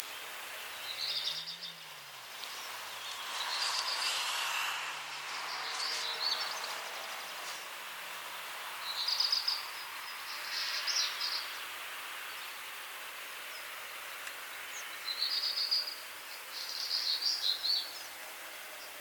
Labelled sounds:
Common Redstart (Phoenicurus phoenicurus)
- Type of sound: aberrant, song
- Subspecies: hybrid
- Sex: male
- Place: Eiken, Industriezone Rütti (near Eiken), Laufenburg, Aargau, Switzerland
- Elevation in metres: 300
- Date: 2019-05-01 10:30